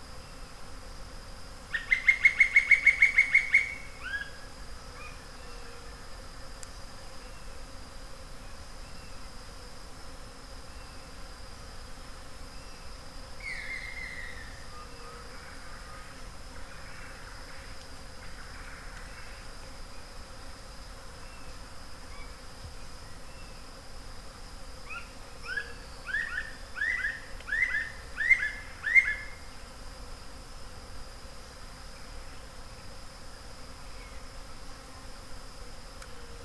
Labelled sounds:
White-eyed Attila (Attila bolivianus)